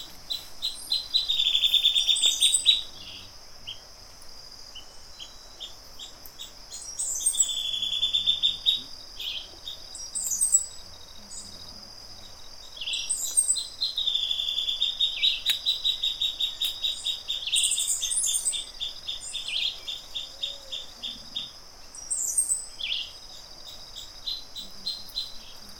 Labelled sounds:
Lesser Woodcreeper (Xiphorhynchus fuscus)
- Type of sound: song
- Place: Bofete, São Paulo, Brazil
- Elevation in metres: 550
- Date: 2019-01-06 10:00